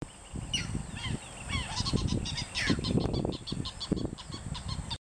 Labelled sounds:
Striated Heron (Butorides striata)
- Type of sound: song
- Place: Salto, Departamento de Salto, Uruguay
- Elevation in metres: 30
- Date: 2014-12-17 14:30